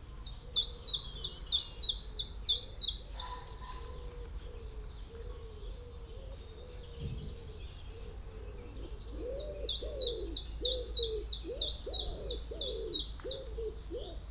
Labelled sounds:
Common Chiffchaff (Phylloscopus collybita)
- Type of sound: song